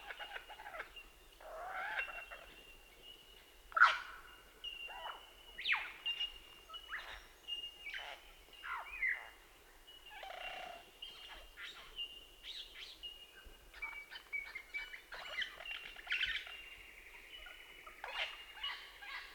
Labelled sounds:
Superb Lyrebird (Menura novaehollandiae)
- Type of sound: song